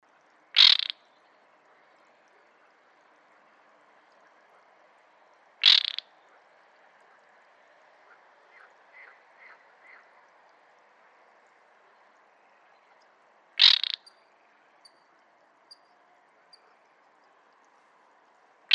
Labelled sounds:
Baillon's Crake (Zapornia pusilla)
- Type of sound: female song? or short male song?
- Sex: female, male
- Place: Gentbrugse Meersen (south), Destelbergen, Oost-Vlaanderen, Belgium
- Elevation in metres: 0
- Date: 2021-06-01